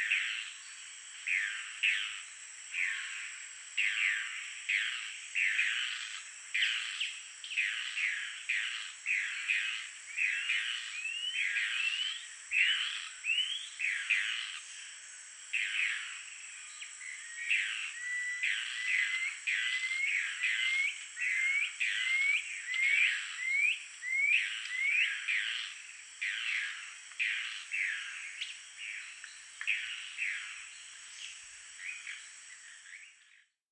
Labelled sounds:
Grey Antwren (Myrmotherula menetriesii)
- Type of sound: song